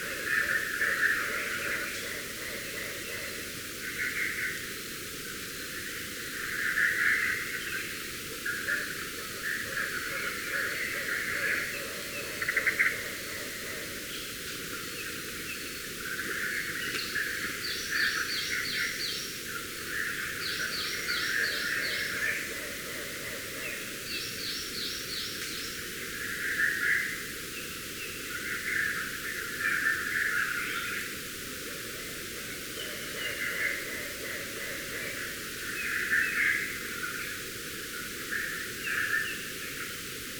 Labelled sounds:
Little Greenbul (Eurillas virens)
- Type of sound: song